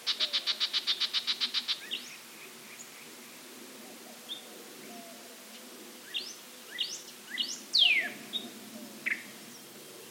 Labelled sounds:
Northern Cardinal (Cardinalis cardinalis)
- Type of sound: song